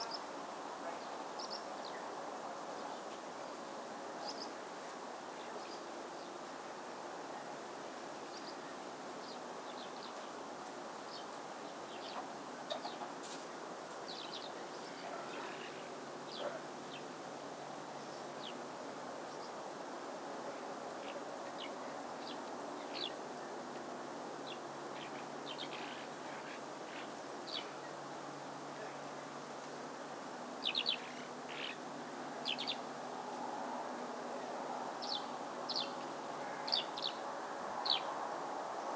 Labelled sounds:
Eurasian Skylark (Alauda arvensis)
- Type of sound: call, flight call
- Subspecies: arvensis
- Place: Knott End-on-Sea, Fylde, Lancashire, England, United Kingdom
- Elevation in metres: 0
- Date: 2015-09-26